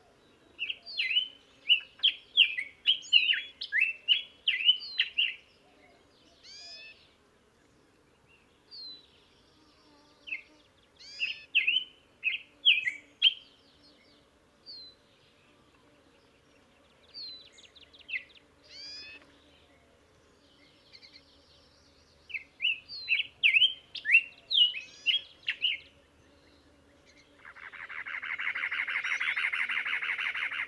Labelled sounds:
Hepatic Tanager (Piranga hepatica)
- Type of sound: song